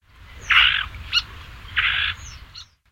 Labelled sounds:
Basra Reed Warbler (Acrocephalus griseldis)
- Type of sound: alarm call
- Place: Sabad Al-Ahmad Natural Reserve, Kuwait
- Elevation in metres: 60
- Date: 2008-04-09 07:00